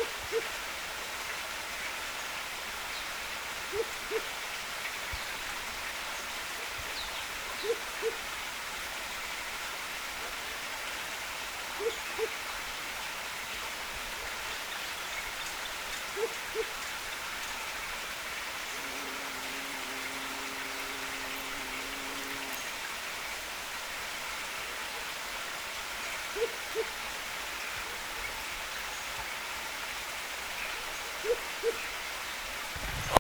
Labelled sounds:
Lesson's Motmot (Momotus lessonii)
- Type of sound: song